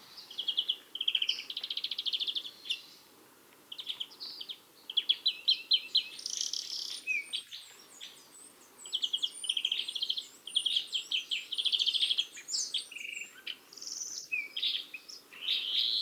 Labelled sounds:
European Greenfinch (Chloris chloris)
- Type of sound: song